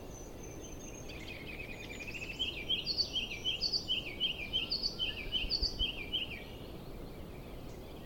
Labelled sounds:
Ruby-crowned Kinglet (Corthylio calendula)
- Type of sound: song
- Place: West Glacier, Flathead County, Montana, United States
- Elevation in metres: 1100
- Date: 2017-06-20 06:00
- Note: Recorded in Glacier National Park in June 2017. Is this a Ruby-crowned Kinglet? Thanks for the help